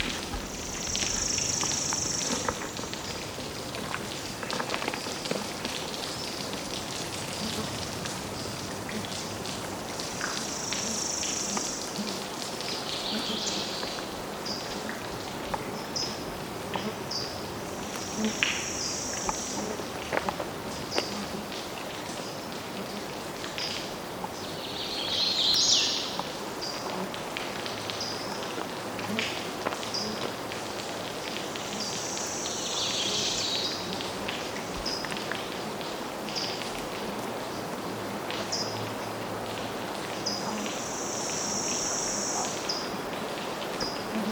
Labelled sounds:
Worm-eating Warbler (Helmitheros vermivorum)
- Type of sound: song
- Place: Nada Tunnel, Red River Gorge, Kentucky, United States
- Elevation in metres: 380
- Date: 2018-05-04 8:00